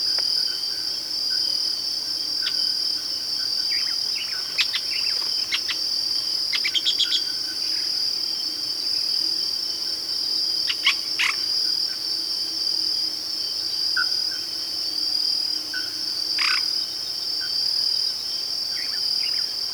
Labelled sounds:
Highland Elaenia (Elaenia obscura)
- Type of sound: various versions of ST3 trill